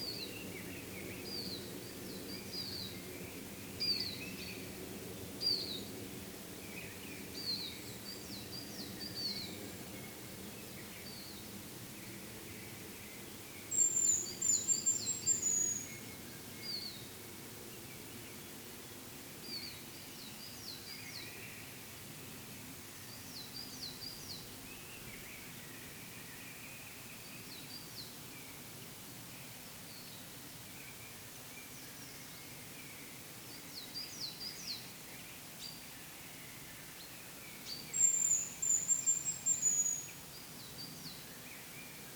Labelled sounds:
Hazel Grouse (Tetrastes bonasia)
- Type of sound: song